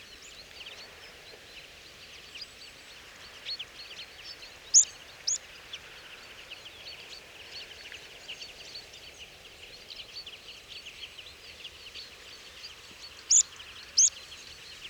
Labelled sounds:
European Rock Pipit (Anthus petrosus)
- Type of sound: flight call
- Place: Héliport CROSS Gris Nez (near Audinghen), Pas-de-Calais, Hauts-de-France, France
- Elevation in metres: 50
- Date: 2022-10-31 09:00